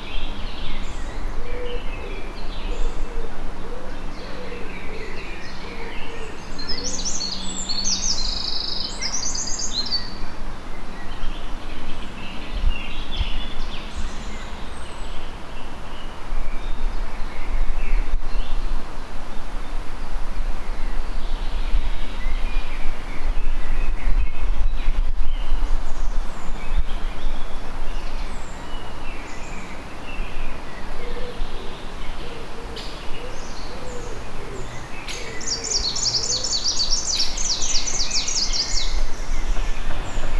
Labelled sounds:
Greenish Warbler (Phylloscopus trochiloides)